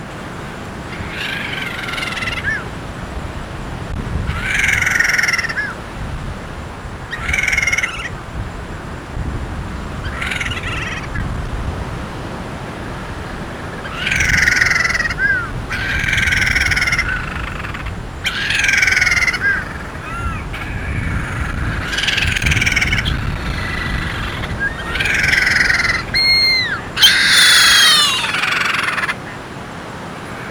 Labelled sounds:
Tropical Shearwater (Puffinus bailloni)
- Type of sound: dawn song
- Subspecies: nicolae
- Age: adult
- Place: Cousin Island Special Reserve, Seychelles
- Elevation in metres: 20
- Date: 2022-03-14 20:30